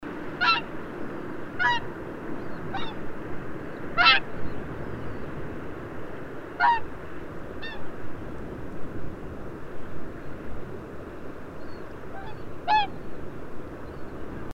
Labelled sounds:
Whooper Swan (Cygnus cygnus)
- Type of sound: call in flight
- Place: Ogii Nuur, Mongolia
- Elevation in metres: 1340
- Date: 2013-06-08 06:46